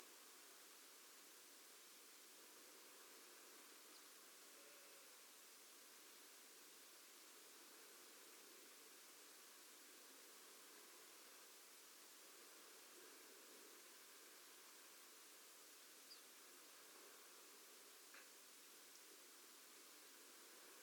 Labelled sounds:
Ortolan Bunting (Emberiza hortulana)
- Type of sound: nocturnal flight call
- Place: Sandwich Bay, Kent, England, United Kingdom
- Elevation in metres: 0
- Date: 2020-09-15 00:04
- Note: Hi-pass filter 300hz and some filtering below 1kHz. Zoom H5n with Wildtronics mono parabolic dish